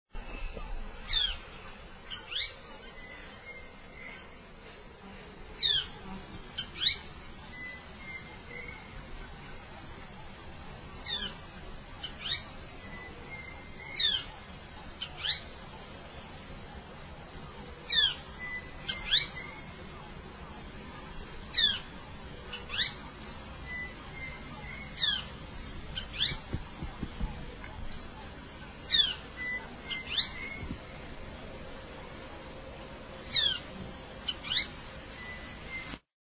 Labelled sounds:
Plain-crowned Spinetail (Synallaxis gujanensis)
- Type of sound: call, song
- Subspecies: certhiola
- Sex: female, male
- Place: Yacuma, Beni Department, Bolivia
- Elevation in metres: 190
- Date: 1998-10-04 07:30
- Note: Calls or songs o a single spinetail in riparian vegetation. In background Pheasant Cuckoo